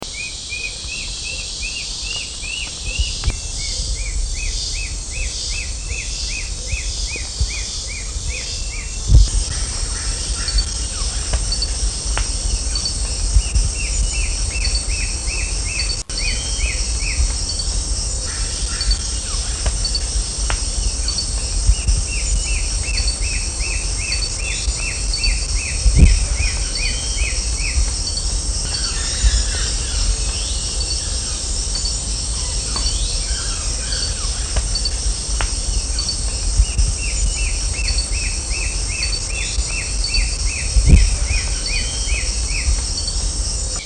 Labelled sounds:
Rufous-capped Nunlet (Nonnula ruficapilla)
- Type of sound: call, song
- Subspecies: nattereri
- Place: Pousada Thaimaçu. Rio São Benedito, Brazil
- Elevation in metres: 170
- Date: 1996-11-10 09:30